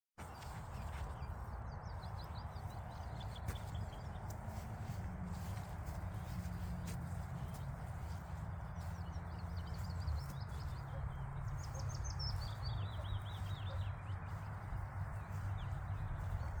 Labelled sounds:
Willow Warbler (Phylloscopus trochilus)
- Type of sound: song
- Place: Erskine Park, Renfrewshire, Scotland, United Kingdom
- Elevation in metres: 0
- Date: 2024-04-21 16:30